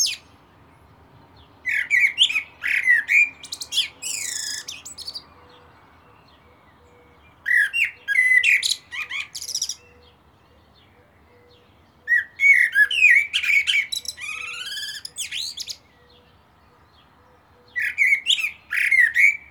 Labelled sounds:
Common Blackbird (Turdus merula)
- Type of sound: song